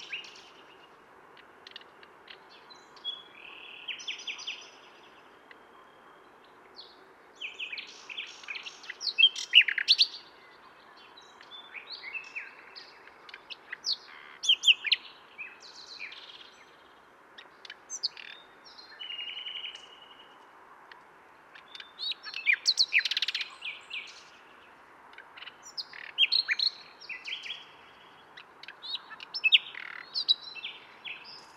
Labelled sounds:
Common Nightingale (Luscinia megarhynchos)
- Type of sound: song